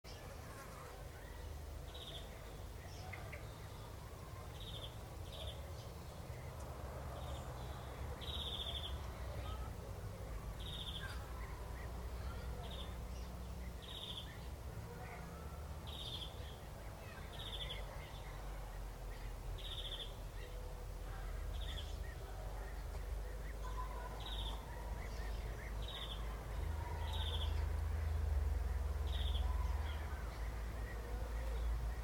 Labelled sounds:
European Greenfinch (Chloris chloris)
- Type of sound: call, song
- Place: Santa María de Trassierra, Córdoba, Andalucía, Spain
- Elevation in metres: 400
- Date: 2017-08-20
- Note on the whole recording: Grabado en una urbanización en la sierra donde aún quedan bastantes arboles entre las casas